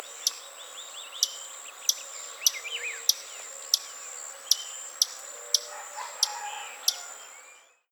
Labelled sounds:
Common Tody-Flycatcher (Todirostrum cinereum)
- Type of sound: call
- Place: Mana Dulce, Cundinamarca, Colombia
- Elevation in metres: 380
- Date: 2020-03-20 09:30